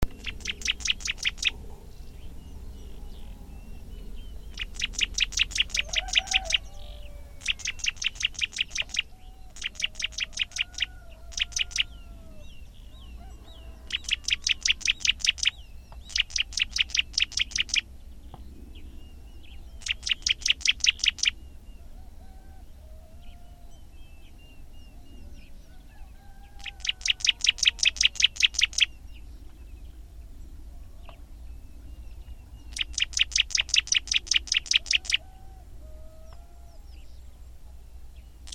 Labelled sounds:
Grey-backed Camaroptera (Camaroptera brevicaudata)
- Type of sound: song
- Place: Bugisi, Shinyanga region, Tanzania
- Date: 2008-03-16